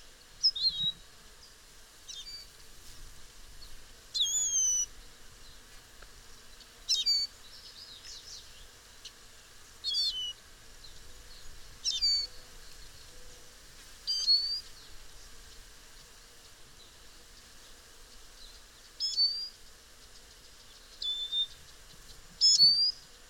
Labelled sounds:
Lesser Goldfinch (Spinus psaltria)
- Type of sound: call